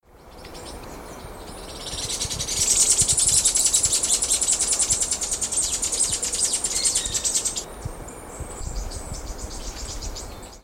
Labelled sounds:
Oleaginous Hemispingus (Sphenopsis frontalis)
- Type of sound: song
- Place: Azulita area Merida, Venezuela
- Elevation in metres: 2500